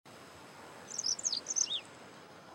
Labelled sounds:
Hellmayr's Pipit (Anthus hellmayri)
- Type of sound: song
- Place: Serra da Babilônia, São Roque de Minas, Minas Gerais, Brazil
- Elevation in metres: 1200
- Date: 2018-07-19 08:00